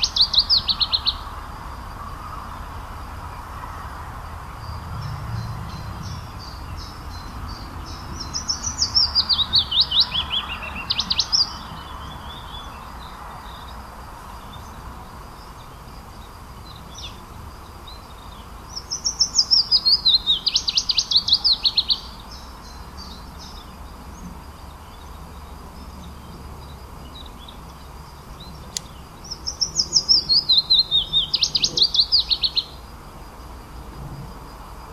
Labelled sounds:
Willow Warbler (Phylloscopus trochilus)
- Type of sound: song